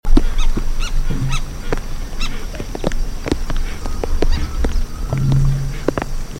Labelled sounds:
Yellow-billed Tern (Sternula superciliaris)
- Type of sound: call
- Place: Sani lodge, Napo, Ecuador
- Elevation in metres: 200
- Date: 2009-07-06 17:10